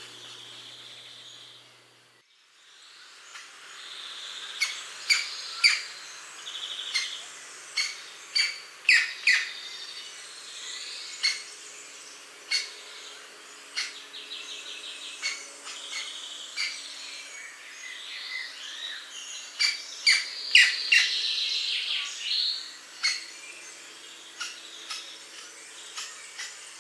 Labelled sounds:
European Green Woodpecker (Picus viridis)
- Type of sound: begging call